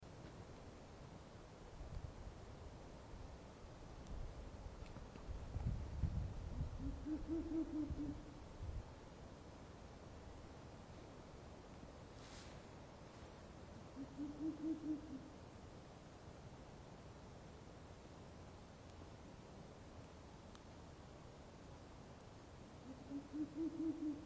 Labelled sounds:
Ural Owl (Strix uralensis)
- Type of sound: song
- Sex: male
- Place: Karolinka, Vsetín, Zlínský kraj, Czech Republic
- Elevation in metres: 700
- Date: 2019-02-26 20:00